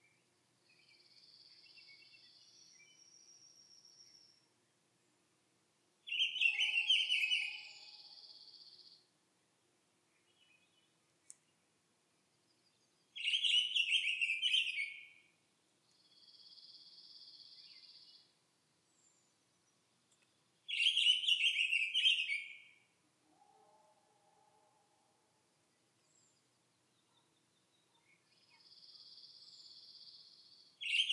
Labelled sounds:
Pine Grosbeak (Pinicola enucleator)